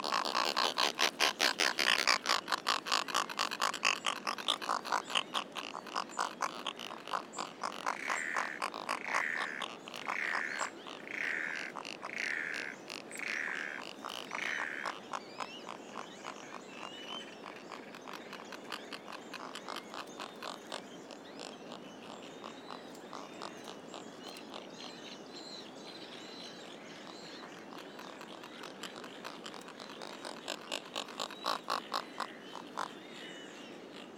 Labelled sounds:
Brown Noddy (Anous stolidus)
- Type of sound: call